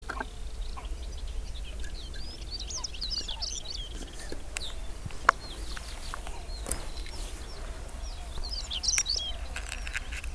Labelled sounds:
Siberian Stonechat (Saxicola maurus)
- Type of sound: song
- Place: Abzelilovskiy rayon, Respublika Bashkortostan, Russian Federation
- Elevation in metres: 400
- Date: 2016-05-06 08:00